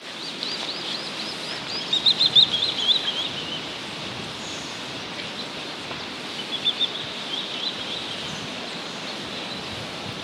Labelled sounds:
Swallow-tailed Kite (Elanoides forficatus)
- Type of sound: call
- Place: Lower escalera, Bolivar, Venezuela
- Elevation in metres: 200
- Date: 2002-07-26 11:30
- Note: ID certainty 100%. (Archiv. tape 153 side B track 32 seq. A)